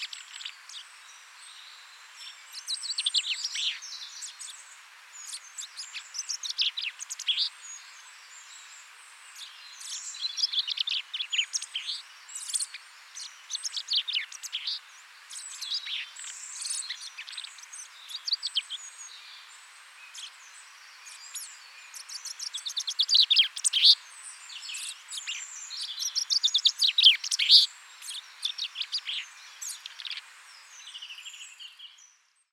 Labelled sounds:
Common Chaffinch (Fringilla coelebs)
- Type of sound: call